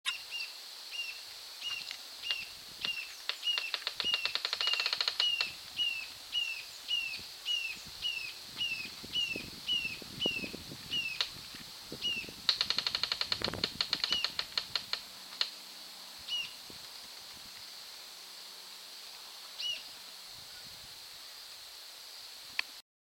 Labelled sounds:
Rufous-tailed Jacamar (Galbula ruficauda)
- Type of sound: song
- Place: Belo Oriente, Minas Gerais, Brazil
- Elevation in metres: 260
- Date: 2013-10-20 18:00